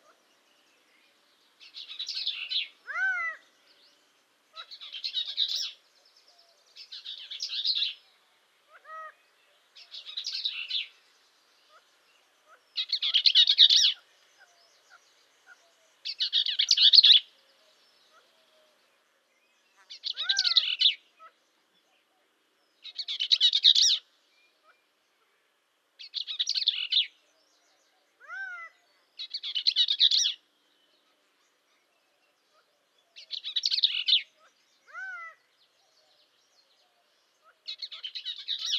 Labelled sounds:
Bell's Vireo (Vireo bellii)
- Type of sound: song